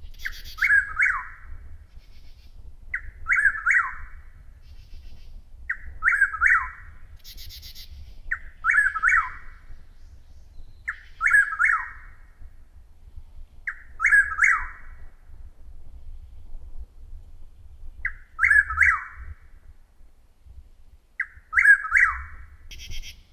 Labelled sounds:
Chuck-will's-widow (Antrostomus carolinensis)
- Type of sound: song